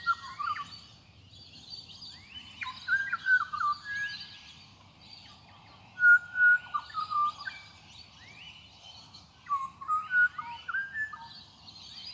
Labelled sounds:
Pied Butcherbird (Cracticus nigrogularis)
- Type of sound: dawn song